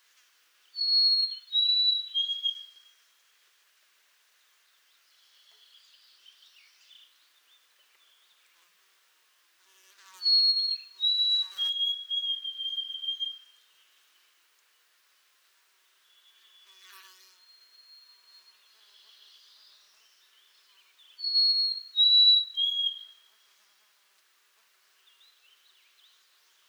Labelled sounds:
White-throated Sparrow (Zonotrichia albicollis)
- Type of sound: song